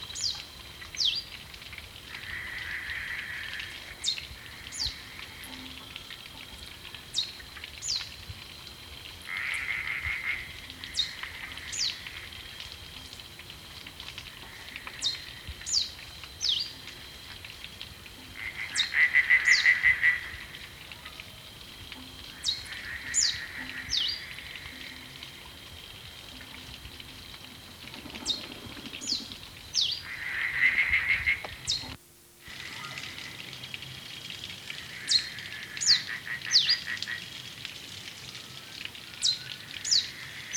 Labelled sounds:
Santa Marta Brushfinch (Atlapetes melanocephalus)
- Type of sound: song